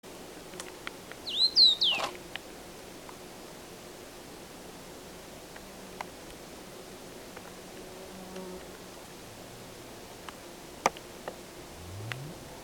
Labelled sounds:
Common Rosefinch (Carpodacus erythrinus)
- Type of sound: song
- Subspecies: grebnitskii
- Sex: male
- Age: adult
- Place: Khonuu, Momskiy Natsional'nyy Ulus, Respublika Sakha (Yakutiya), Russian Federation
- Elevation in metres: 200
- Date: 2021-06-07 09:00